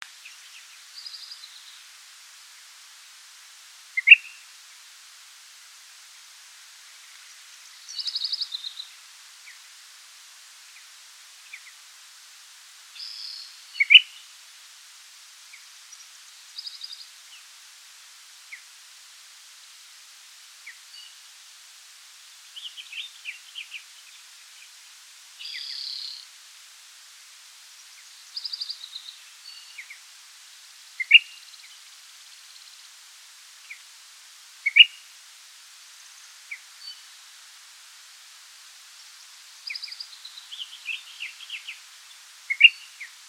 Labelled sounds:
Ash-throated Flycatcher (Myiarchus cinerascens)
- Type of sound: call
- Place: Geneva, Jefferson County, Oregon, United States
- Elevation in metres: 850
- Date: 2018-06-09 10:30
- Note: Recording amplified. Noise reduction. High pass filter